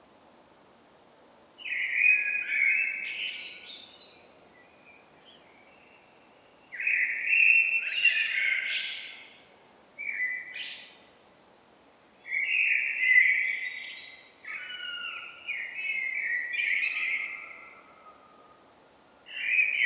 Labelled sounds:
Common Blackbird (Turdus merula)